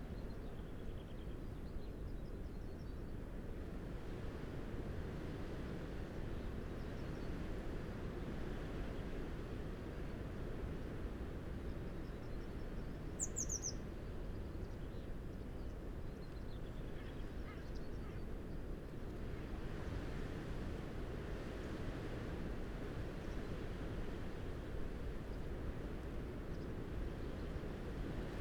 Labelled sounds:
Eurasian Blue Tit (Cyanistes caeruleus)
- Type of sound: call